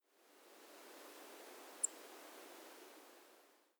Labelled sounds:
Song Thrush (Turdus philomelos)
- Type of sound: flight call, nocturnal flight call
- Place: Tychy Hetmańska (near Tychy), Tychy, śląskie, Poland
- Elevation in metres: 260
- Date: 2020-04-26 03:44